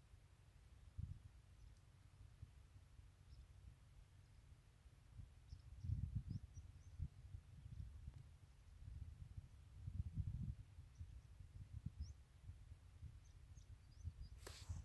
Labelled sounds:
Horned Lark (Eremophila alpestris)